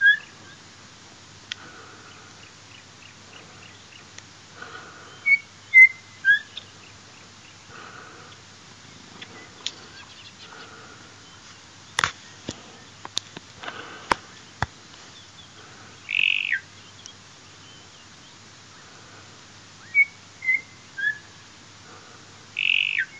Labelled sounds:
Chinspot Batis (Batis molitor)
- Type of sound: call